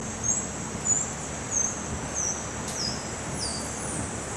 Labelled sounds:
White-whiskered Hermit (Phaethornis yaruqui)
- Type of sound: flight call
- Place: La Chocoana, Guachalito, Nuquí, Chocó, Colombia
- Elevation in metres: 10
- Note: Forest border